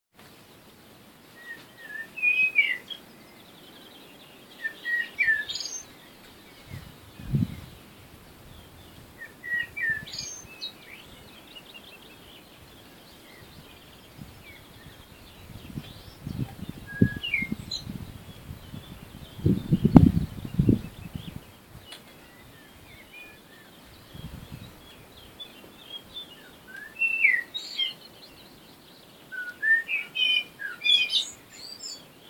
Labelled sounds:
Common Blackbird (Turdus merula)
- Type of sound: song
- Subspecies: azorensis
- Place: Flores, Açores, Portugal
- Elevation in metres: 460
- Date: 2016-07-05 14:00